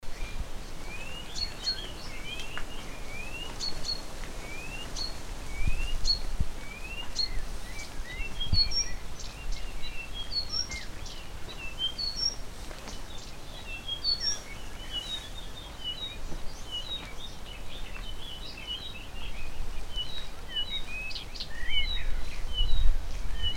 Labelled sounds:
Blyth's Reed Warbler (Acrocephalus dumetorum)
- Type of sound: song
- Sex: male
- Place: Great Britain (near Barton-upon-Humber), North Lincolnshire, England, United Kingdom
- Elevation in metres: 0
- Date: 2020-06-07 12:00
- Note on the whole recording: singing from edge of seedbed and in hedge of hawthorn and wild rose and ash and feeding low down in nettles; mimicking many species including Beeater, Quail, Swallow, Chaffinch and Great Tit